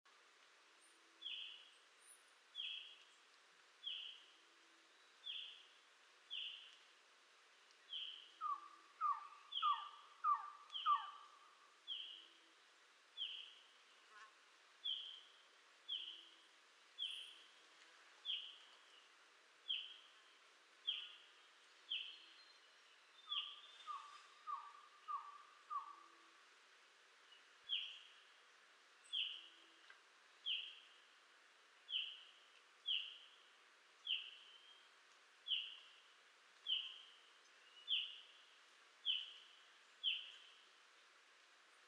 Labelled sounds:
Guatemalan Tyrannulet (Zimmerius vilissimus)
- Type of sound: call
- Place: Campamento El Triunfo, Chiapas, Mexico
- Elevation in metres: 2000
- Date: 2015-03-24 10:50
- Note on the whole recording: not seen; from canopy of primary forest; quality and note shape like Paltry Tyrannulet, but I don't know this species in a series like this; interval shortened at 0:28, that next call series perhaps a fragment